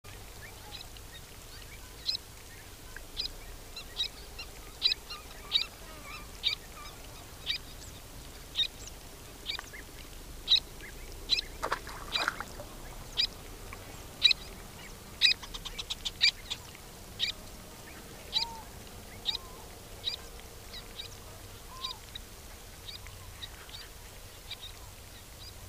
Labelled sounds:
Little Tern (Sternula albifrons)
- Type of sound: flight call
- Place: salinas de bonanza, sanlúcar de barrameda, cádiz, andalucía, Spain
- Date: 2016-06-18